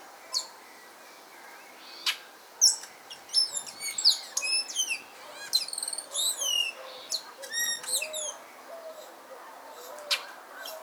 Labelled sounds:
Greyish Baywing (Agelaioides badius)